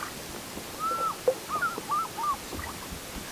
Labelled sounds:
African Fish Eagle (Haliaeetus vocifer)
- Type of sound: call
- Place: Kilombero river (sailing on the river), near Ifakara bridge, Ulanga, Morogoro Region, Tanzania
- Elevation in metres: 245
- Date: 2019-07-25 14:22